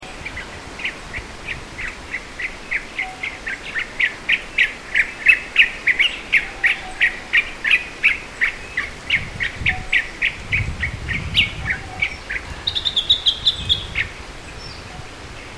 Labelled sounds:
Yellow-whiskered Greenbul (Eurillas latirostris)
- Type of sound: call, song
- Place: Nyeri, Kenya
- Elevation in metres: 1800
- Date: 2016-01-27 10:22
- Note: Recording taken at the Dedan Kimathi University of Technology wildlife conservancy